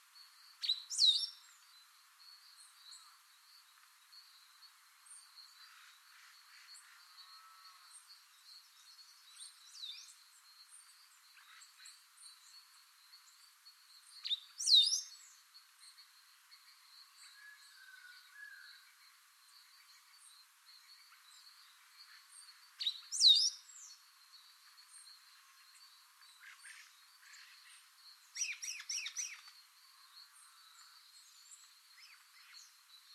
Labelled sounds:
Black-cowled Saltator (Saltator nigriceps)
- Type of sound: song
- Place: Reserva Bosque Hanne, Utuana, Loja, Ecuador
- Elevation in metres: 1400
- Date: 2015-01-15 08:30